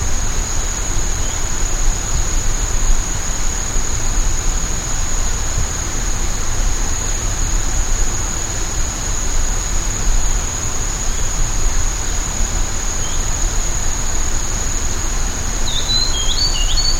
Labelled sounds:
Huet's Fulvetta (Alcippe hueti)
- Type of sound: song